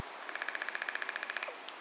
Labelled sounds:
Hooded Crow (Corvus cornix)
- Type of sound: aberrant, Rattle call suffixed with a "coo" and "click"
- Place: Berlin-Kreuzberg, Mariannenplatz, Germany
- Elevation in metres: 40
- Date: 2023-07-26 06:19